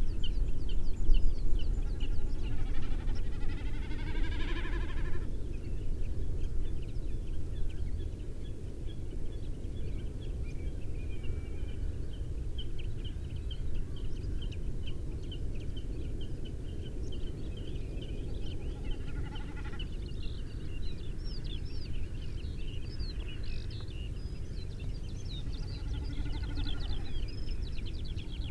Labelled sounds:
Common Snipe (Gallinago gallinago)